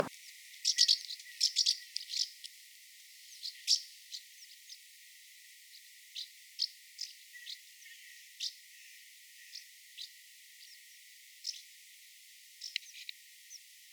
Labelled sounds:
Common House Martin (Delichon urbicum)
- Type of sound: flight call
- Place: Kortrijk, West Flanders, Flanders, Belgium
- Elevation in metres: 50
- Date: 2014-08-15 10:00